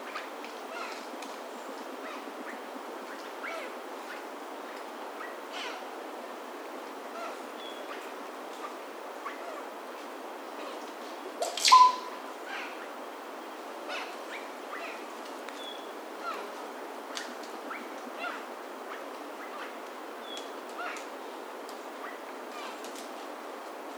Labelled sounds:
Russet-backed Oropendola (Psarocolius angustifrons)